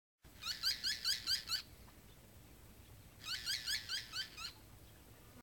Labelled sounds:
Boat-billed Flycatcher (Megarynchus pitangua)
- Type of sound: song
- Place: Gravado no Olho Dagua Mago-Pão de Açúcar-Alagoas-Brasil, Brazil
- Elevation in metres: 300
- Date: 2012-06-13 07:00
- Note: cantava em um pé de craibeira